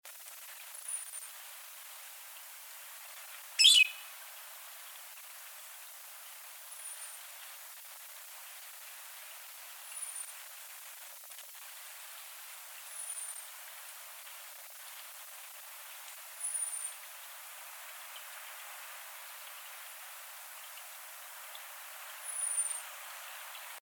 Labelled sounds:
Andean Slaty Thrush (Turdus nigriceps)
- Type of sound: call
- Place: 'Siberia' NE of Empalme, Santa Cruz dept., Bolivia
- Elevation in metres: 2600
- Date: 2001-09-09 10:30